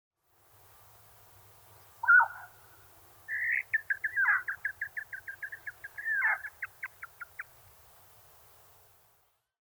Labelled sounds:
Mountain Quail (Oreortyx pictus)
- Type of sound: call, song
- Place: Sheephead Mt Rd by I-8 rest area, N of Buckman Springs Rd, Cleveland National Forest, San Diego Co, California, United States
- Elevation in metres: 1400
- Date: 2013-04-26 09:30
- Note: chaparral habitat